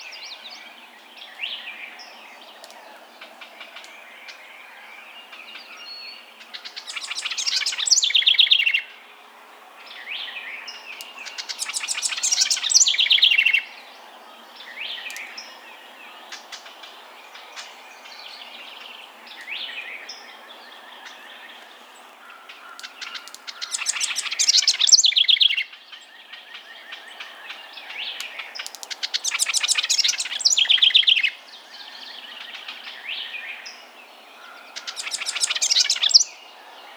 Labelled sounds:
House Wren (Troglodytes aedon)